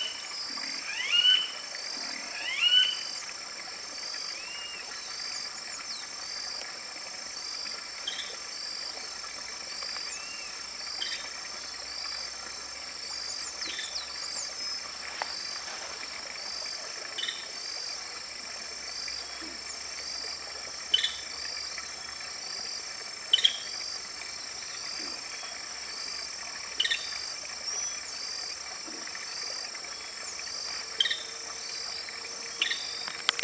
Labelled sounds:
Blackish Rail (Pardirallus nigricans)
- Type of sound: song